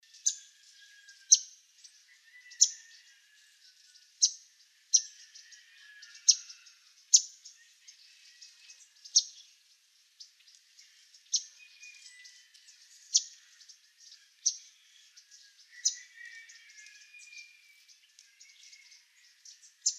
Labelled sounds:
American Yellow Warbler (Setophaga aestiva)
- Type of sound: call
- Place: Alamos, Sonora, Mexico
- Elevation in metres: 300
- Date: 2014-12-22 07:01
- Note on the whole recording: wintering adult male of northern migrant type